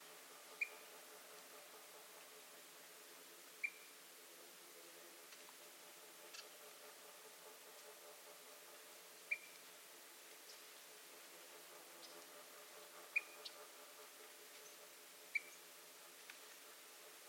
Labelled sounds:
Ash-throated Flycatcher (Myiarchus cinerascens)
- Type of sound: call
- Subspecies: cinerascens
- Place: Bill Williams River NWR, Arizona, United States
- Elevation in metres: 150
- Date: 2014-02-13 09:11